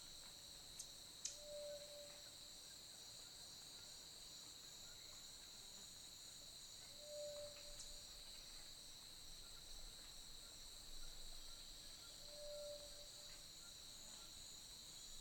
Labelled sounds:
Green Honeycreeper (Chlorophanes spiza)